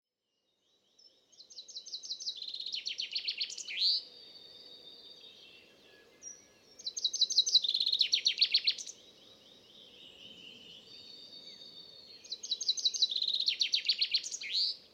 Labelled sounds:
Common Chaffinch (Fringilla coelebs)
- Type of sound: song
- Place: Arrondissement de Toulouse (near Cornebarrieu), Haute-Garonne, Occitanie, France
- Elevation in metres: 160
- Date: 2023-05-01 06:56